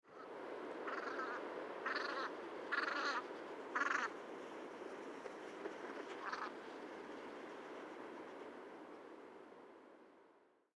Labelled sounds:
Velvet Scoter (Melanitta fusca)
- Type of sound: call
- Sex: female
- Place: Storskäret, Röder Uppland, Sweden
- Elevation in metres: 10
- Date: 2017-05-21 04:27